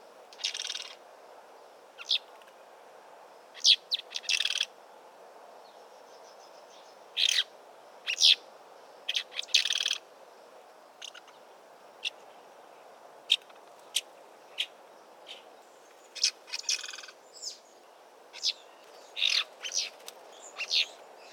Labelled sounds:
Rock Martin (Ptyonoprogne fuligula)
- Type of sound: call, song
- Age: adult
- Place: Makana Local Municipality (near Makhanda), Sarah Baartman District Municipality, Eastern Cape, South Africa
- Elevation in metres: 600
- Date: 2023-01-22 09:30
- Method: in the hand
- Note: A small group of about 5 rock martins were sheltering on a cliff face away from some cool very misty conditions and they were singing and making contact calls to each other while preening. I have shortened the intervals between some of the vocalisations